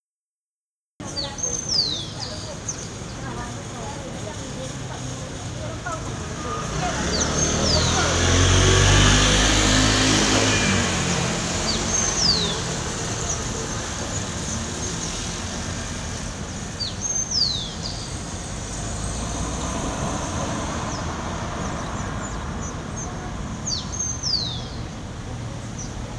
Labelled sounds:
Rufous-collared Sparrow (Zonotrichia capensis)
- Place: Carrera 22, calle 58, Manizales, Manizales, Caldas, Colombia
- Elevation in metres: 2100
- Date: 2023-10-20 17:30